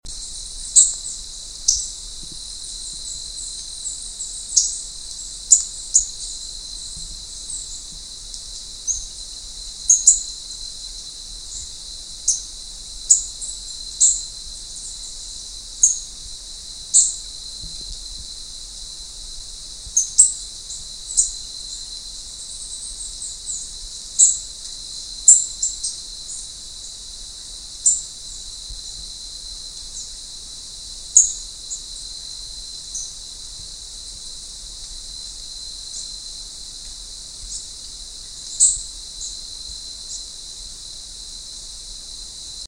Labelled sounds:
White-browed Foliage-gleaner (Anabacerthia amaurotis)
- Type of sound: song
- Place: Agrião, Parque Nacional da Serra do Itajaí, Presidente Nereu, Santa Catarina, Brazil
- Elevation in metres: 440
- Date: 2009-06-11